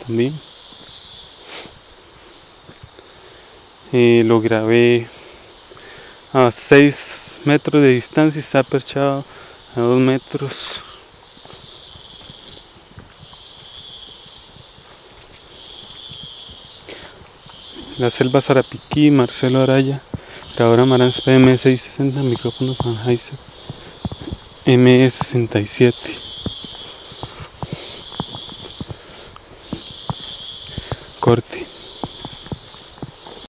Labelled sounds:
Long-billed Hermit (Phaethornis longirostris)
- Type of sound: song